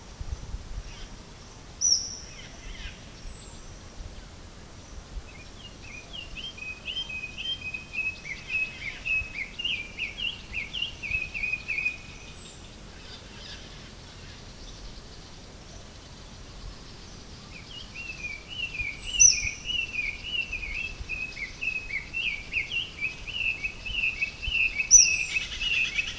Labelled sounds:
African Thrush (Turdus pelios)
- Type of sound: song